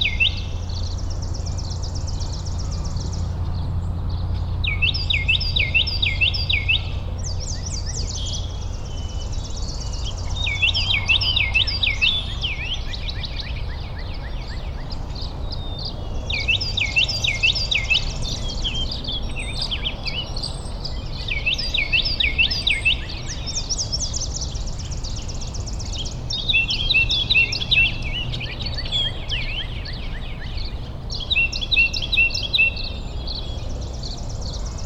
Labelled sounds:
Carolina Wren (Thryothorus ludovicianus)
- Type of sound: song